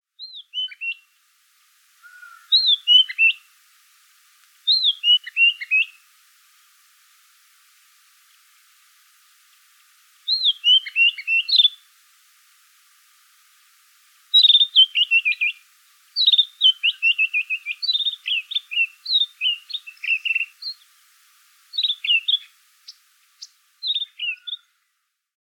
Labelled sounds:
White-browed Scrub Robin (Cercotrichas leucophrys)
- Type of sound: song
- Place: City of Matlosana (near Klerksdorp), Southern DC, North West, South Africa
- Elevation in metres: 1400
- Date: 2021-05-09 16:30